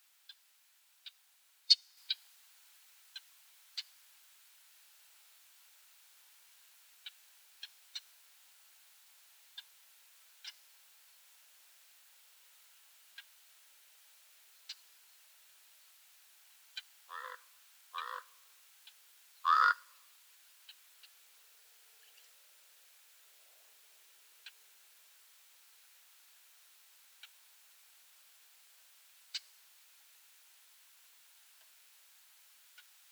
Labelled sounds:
Brewer's Blackbird (Euphagus cyanocephalus)
- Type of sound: call
- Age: adult
- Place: Las Cienegas National Conservation Area (Empire Gulch), Pima County, Arizona, United States
- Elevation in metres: 1400
- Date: 2022-10-12 07:47
- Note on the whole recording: flock of 12 migrants or wintering birds, perched, progressively taking off at the end; calls and a few phrases